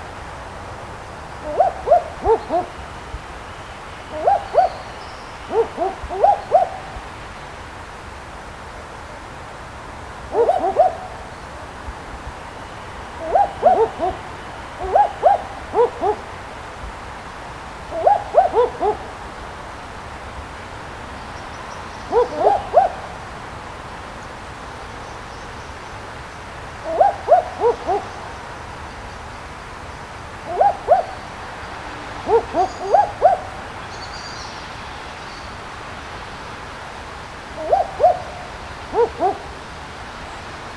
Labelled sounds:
Barking Owl (Ninox connivens)